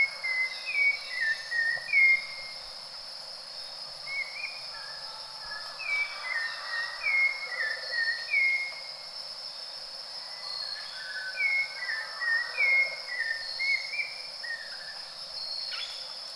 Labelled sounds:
Cocoa Thrush (Turdus fumigatus)
- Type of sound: song